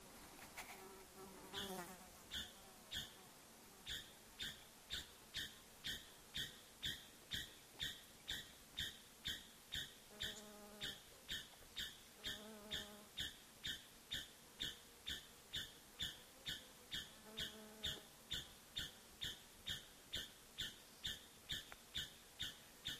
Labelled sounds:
Neblina Tapaculo (Scytalopus altirostris)
- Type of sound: song
- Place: KM394.2 Leymebamba-Balsas road, 1.6km W of Abra Barro Negro, dpto. Cajamarca, Peru
- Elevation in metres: 3525
- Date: 2011-06-19 11:05
- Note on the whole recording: After playback. Distance to mic. 10m, seen just prior to song at 2m. Entire 4min song